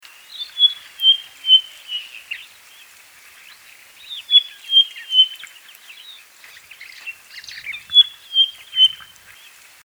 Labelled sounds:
Grey-headed Batis (Batis orientalis)
- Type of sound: song
- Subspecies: orientalis
- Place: Aledeghi plains, Afar, Ethiopia
- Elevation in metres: 900
- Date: 2015-12-11